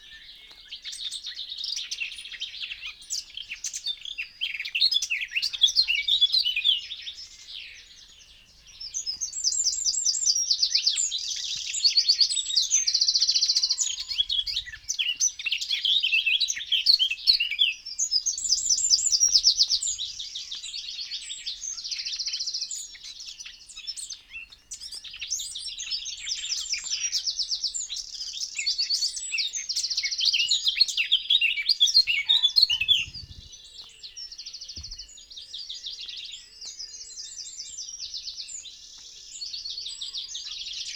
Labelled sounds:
Eurasian Blackcap (Sylvia atricapilla)
- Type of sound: song